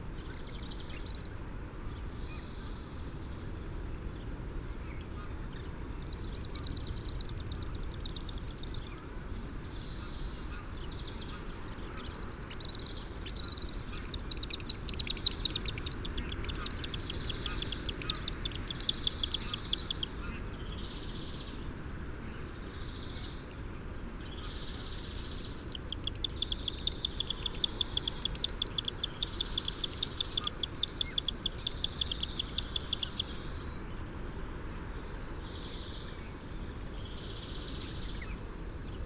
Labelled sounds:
Common Sandpiper (Actitis hypoleucos)